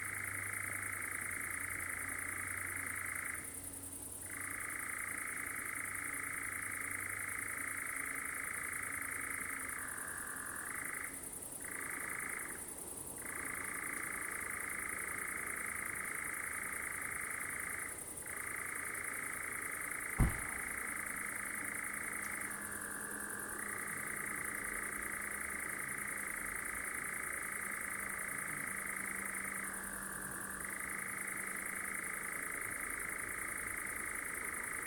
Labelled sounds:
European Nightjar (Caprimulgus europaeus)
- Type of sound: song